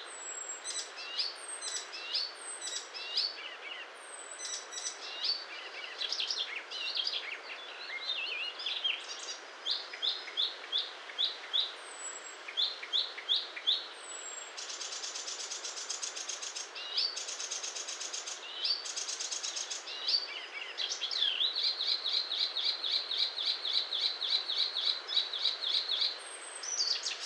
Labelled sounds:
Icterine Warbler (Hippolais icterina)
- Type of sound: song